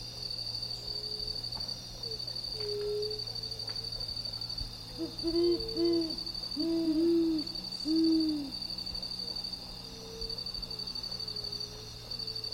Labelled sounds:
Great Horned Owl (Bubo virginianus)
- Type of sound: duet